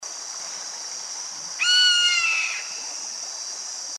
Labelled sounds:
Black Caracara (Daptrius ater)
- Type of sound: call
- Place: Rio Cuchichá, Parque Estadual Chandless, Manoel Urbano, Acre, Brazil
- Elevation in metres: 200
- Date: 2008-02-24 17:15
- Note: DCB 610-22